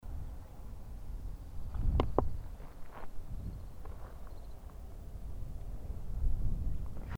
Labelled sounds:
Straight-billed Earthcreeper (Ochetorhynchus ruficaudus)
- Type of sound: call
- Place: c.1 km al W de Azul Pampa, Ruta 9, Jujuy, Argentina
- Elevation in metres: 3500
- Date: 2012-02-12 11:00
- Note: 99%